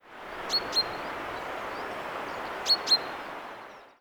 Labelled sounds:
Common Chaffinch (Fringilla coelebs)
- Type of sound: call
- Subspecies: coelebs
- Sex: male
- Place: Alleuze, Cantal, Auvergne Rhône-Alpes, France
- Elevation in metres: 750
- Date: 2016-04-09 19:25